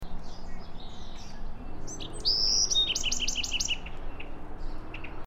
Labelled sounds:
Bewick's Wren (Thryomanes bewickii)
- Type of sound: song
- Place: Swan Lake, Victoria, Vancouver Island, BC, Canada
- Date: 2013-04-14 08:23